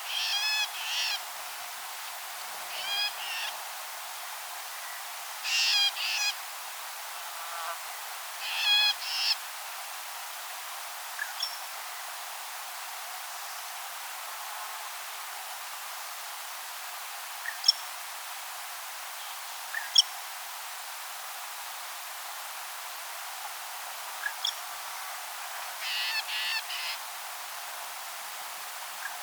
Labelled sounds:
Iberian Grey Shrike (Lanius meridionalis)